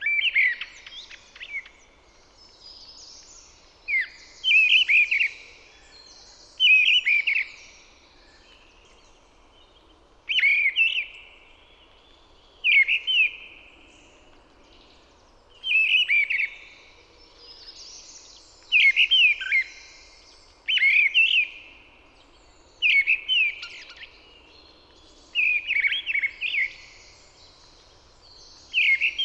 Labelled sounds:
Mistle Thrush (Turdus viscivorus)
- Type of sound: song